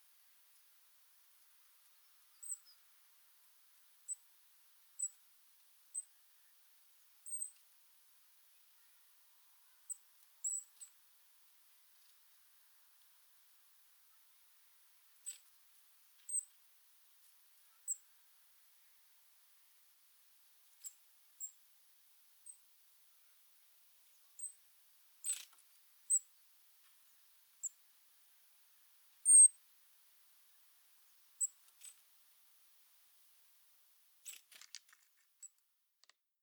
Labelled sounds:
Eurasian Blue Tit (Cyanistes caeruleus)
- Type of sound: alarm call